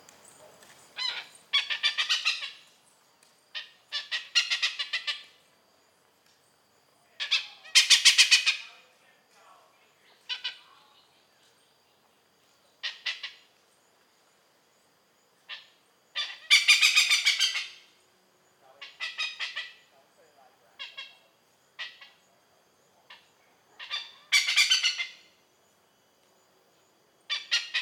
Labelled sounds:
Oriental Pied Hornbill (Anthracoceros albirostris)
- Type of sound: song
- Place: Pulau Ubin, Singapore
- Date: 2020-07-19 11:36
- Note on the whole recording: A flock of four birds - one adult male, one juvenile, one female and another bird I did not see properly. The adult female was the only bird calling primarily throughout my observation (~15 minutes), recorded here. I have no idea what the brids were doing, they did not seem to be actively foraging and were just perched/hopping around the same area the whole time